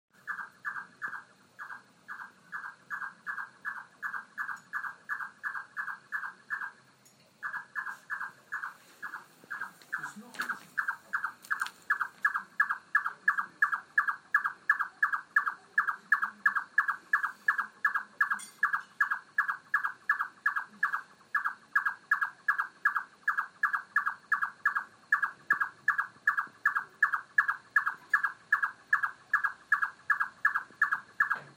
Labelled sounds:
Red-necked Nightjar (Caprimulgus ruficollis)
- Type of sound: call
- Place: Ventosa, Torres Vedras, Lisboa, Portugal
- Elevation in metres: 80
- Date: 2013-05-06 19:00
- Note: The recording was not modified. The bird appears every year, for the third year now, at Spring, and disappears in Autumn. It's size and shape is similar to the Quail king but the colours are not seen because it appears only at nightfall, sitting on the same wooden post all the time, and singing/calling uninterruptedly for longer times (half an hour or an hour). It is very shy and takes off when I try to come closer. I have never heard an answer to it's calls. Can anybody identify this bird?